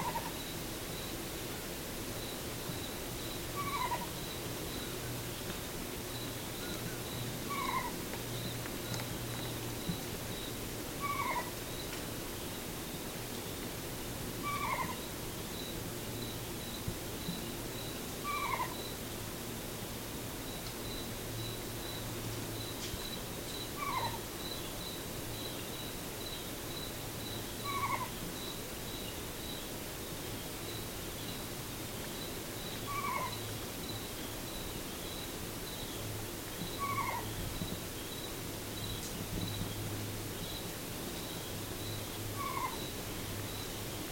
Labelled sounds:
Western Screech Owl (Megascops kennicottii)
- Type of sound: begging call